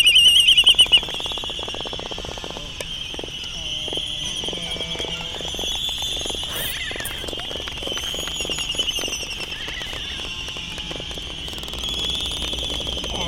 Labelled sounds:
Laysan Albatross (Phoebastria immutabilis)